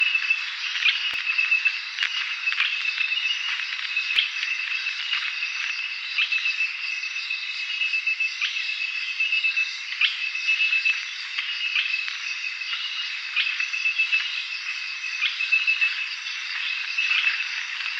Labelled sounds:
Red-chested Goshawk (Accipiter toussenelii)
- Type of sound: Call
- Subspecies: macroscelides
- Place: Kakum National Park, Ghana
- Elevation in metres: 150
- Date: 2012-03-10 5:54